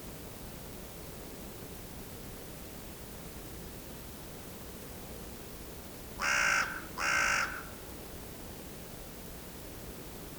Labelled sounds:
Carrion Crow (Corvus corone)
- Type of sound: nocturnal flight call